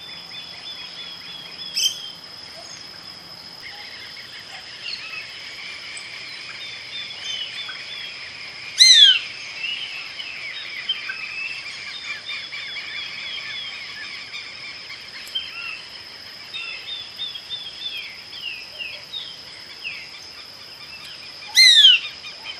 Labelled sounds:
Crane Hawk (Geranospiza caerulescens)
- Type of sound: song